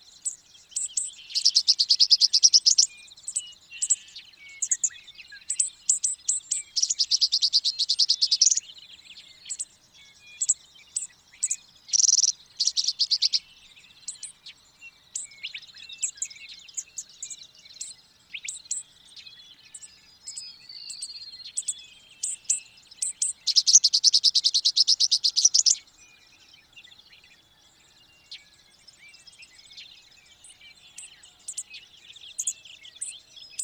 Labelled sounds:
Worthen's Sparrow (Spizella wortheni)
- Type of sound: dawn song